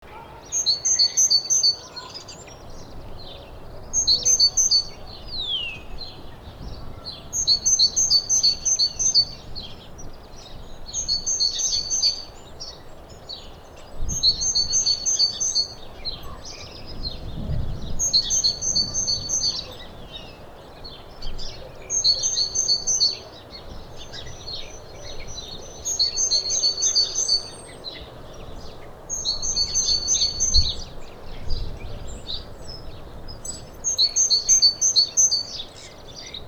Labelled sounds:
Great Tit (Parus major)
- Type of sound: song
- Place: Great Britain (near Saint Mellons), Cardiff, Wales, United Kingdom
- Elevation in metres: 10
- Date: 2021-03-01 08:50